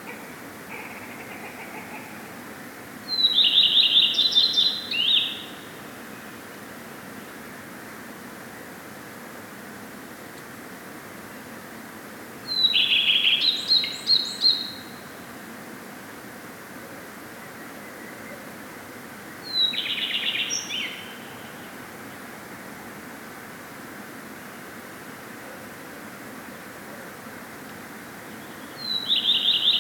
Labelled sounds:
Common Redstart (Phoenicurus phoenicurus)
- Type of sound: song